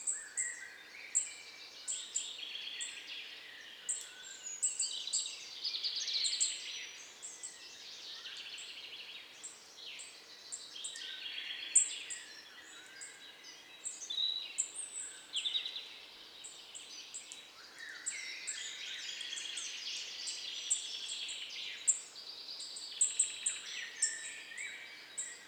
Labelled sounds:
Hawfinch (Coccothraustes coccothraustes)
- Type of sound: call